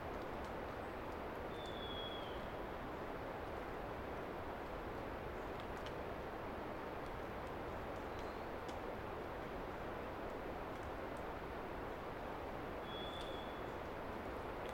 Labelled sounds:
Varied Thrush (Ixoreus naevius)
- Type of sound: call
- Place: Forks, Jefferson County, Washington, United States
- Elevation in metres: 180
- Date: 2017-10-10 08:00
- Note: Please help me identify this bird from the Hoh Rainforest in October 2017. Thanks!